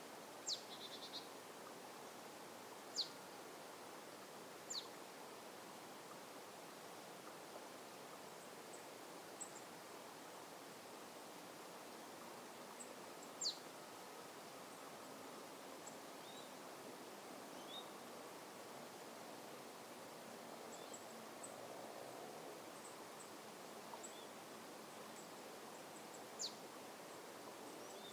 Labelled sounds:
Marsh Tit (Poecile palustris)
- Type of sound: call